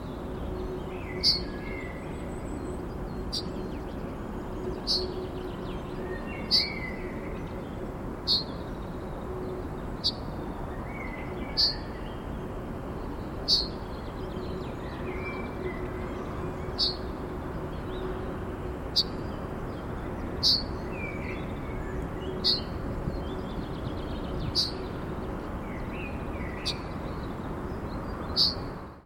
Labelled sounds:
Yellowhammer (Emberiza citrinella)
- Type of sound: call